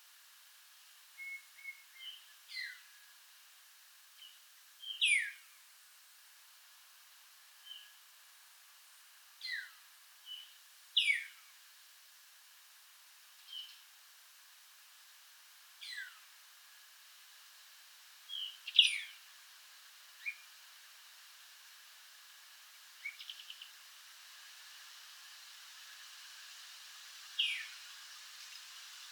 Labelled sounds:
Buff-throated Woodcreeper (Xiphorhynchus guttatus)